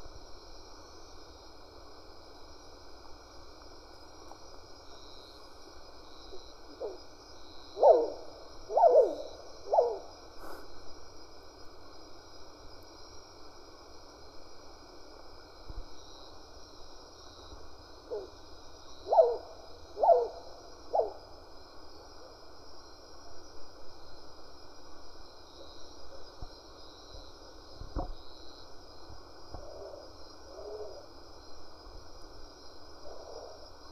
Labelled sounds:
Mottled Owl (Strix virgata)
- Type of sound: call